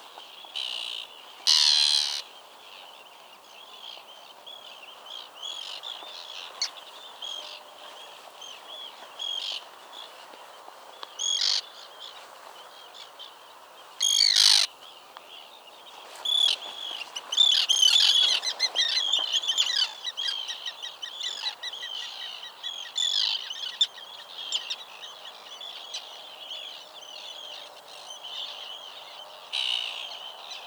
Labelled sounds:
Arctic Tern (Sterna paradisaea)
- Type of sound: flight call
- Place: Northeastern Region, Iceland
- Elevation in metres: 40
- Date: 2018-07-27 06:00